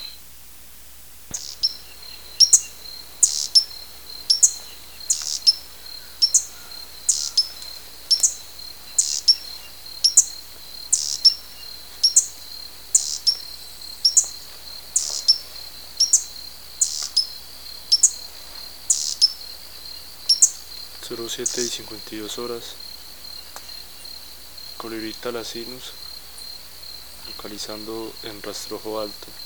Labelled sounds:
Lesser Violetear (Colibri cyanotus)
- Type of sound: song
- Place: Bremen-Quebrada Guaguas, Vereda Cruces, Filandia, Quindío, Colombia
- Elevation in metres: 1910
- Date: 2008-01-11 07:52
- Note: ID accurancy: 100%. Habitat: Shrubs and border of Low Montane humid forest. Code: OHM019A_2729 Colibri thalassinus. Equipment: Marantz PMD 222 with Sennheiser ME 66, TDK 60 SA-II